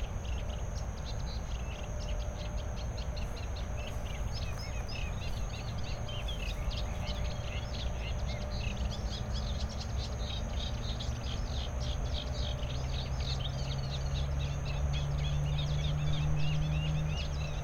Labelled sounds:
Eurasian Reed Warbler (Acrocephalus scirpaceus)